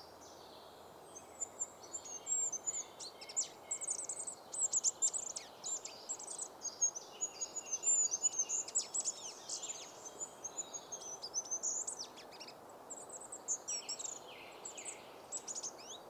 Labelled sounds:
Goldcrest (Regulus regulus)
- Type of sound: song